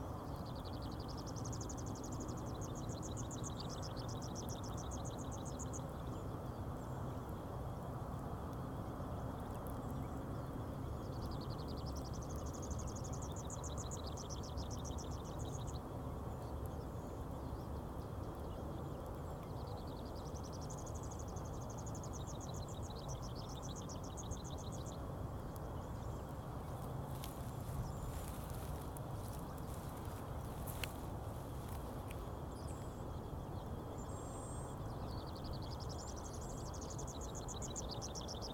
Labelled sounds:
Pampas Pipit (Anthus chacoensis)
- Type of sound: song